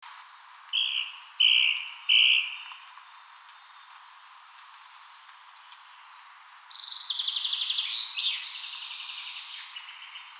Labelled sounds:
European Robin (Erithacus rubecula)
- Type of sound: begging call
- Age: juvenile
- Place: Fischach (near Augsburg), Schwaben, Bayern, Germany
- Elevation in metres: 500
- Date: 2016-06-16 14:00
- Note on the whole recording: " begging calls of a baby Robin fed by an adult " -- in a young beech wood (in mixed forest) -- sound was trapped .(hab.AA) ...at 01:40 is ST -- European Robin also listen here: XC334778 & XC334858 ...vielen dank an 'katha u. max', die meinen recorder vorort brachten!